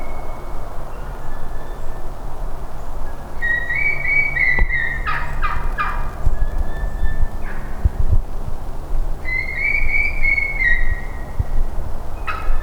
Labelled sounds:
Wild Turkey (Meleagris gallopavo)